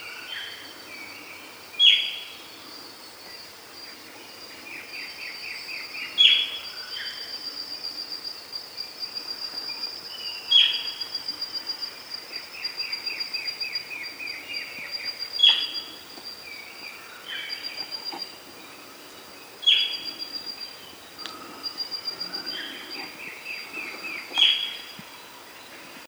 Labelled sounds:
Rufous-capped Antthrush (Formicarius colma)
- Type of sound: call